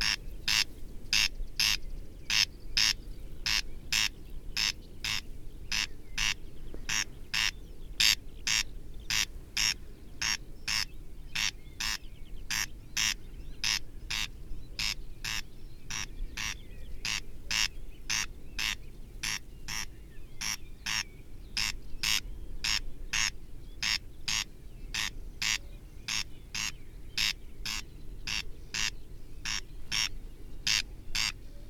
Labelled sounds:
Corn Crake (Crex crex)
- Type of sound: song